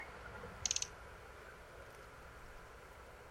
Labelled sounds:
Red-breasted Flycatcher (Ficedula parva)
- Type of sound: call
- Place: Hyères, Var, Provence-Alpes-Côte d'Azur, France
- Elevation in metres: 0
- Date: 2017-10-30 12:30